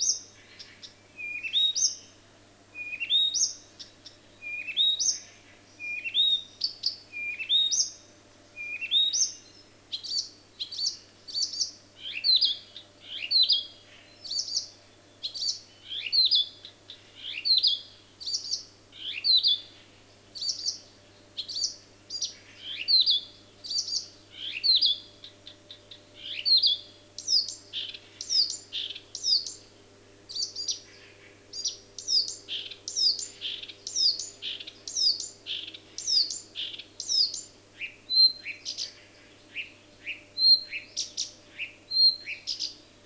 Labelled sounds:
Blyth's Reed Warbler (Acrocephalus dumetorum)